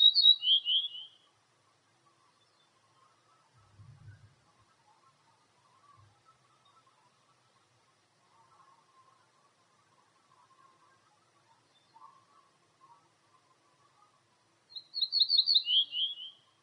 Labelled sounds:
Ortolan Bunting (Emberiza hortulana)
- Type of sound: song